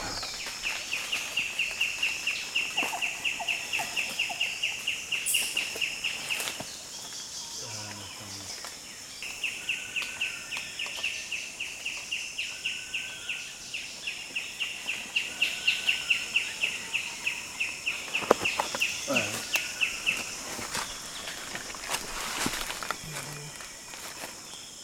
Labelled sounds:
Rufous-crowned Babbler (Malacopteron magnum)
- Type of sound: call
- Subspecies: saba
- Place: Sabah; Danum Valley Conservation Area, Malaysia
- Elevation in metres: 550
- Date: 2018-02-23 07:30